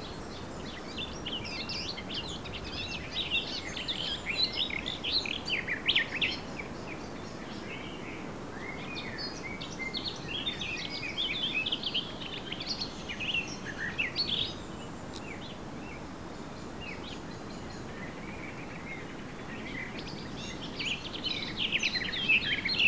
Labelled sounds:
Eurasian Blackcap (Sylvia atricapilla)
- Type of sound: song